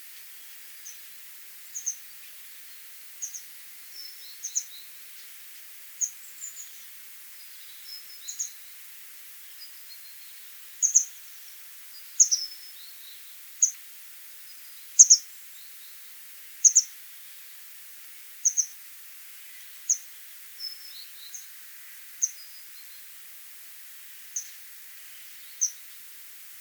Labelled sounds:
Grey Wagtail (Motacilla cinerea)
- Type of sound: flight call
- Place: Ida Gerhard, Netherlands
- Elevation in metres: 10
- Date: 2022-09-06 07:14